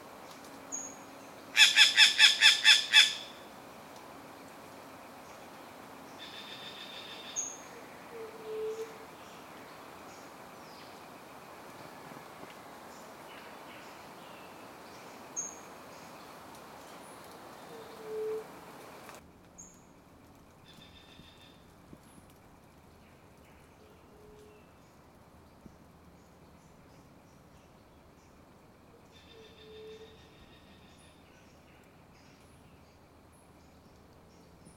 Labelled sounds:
Green Jay (Cyanocorax luxuosus)